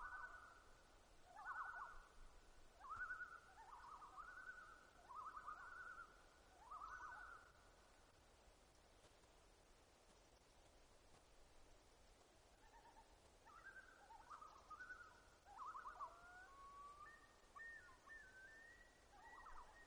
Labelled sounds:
Common Loon (Gavia immer)
- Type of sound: call